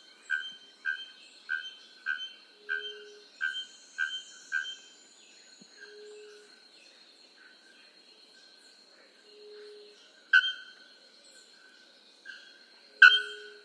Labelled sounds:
Bare-throated Bellbird (Procnias nudicollis)
- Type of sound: song